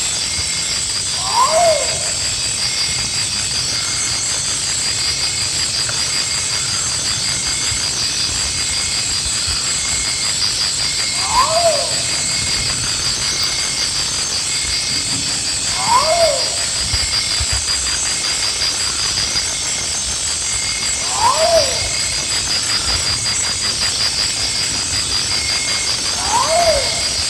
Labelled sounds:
Long-tailed Potoo (Nyctibius aethereus)
- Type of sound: song